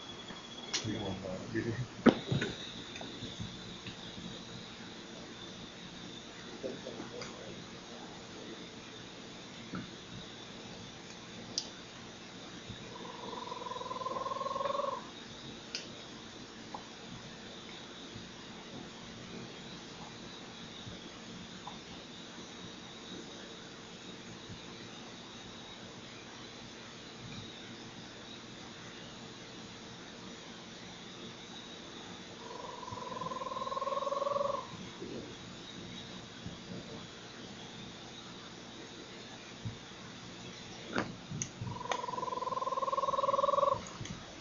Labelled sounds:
West Peruvian Screech Owl (Megascops roboratus)
- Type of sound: song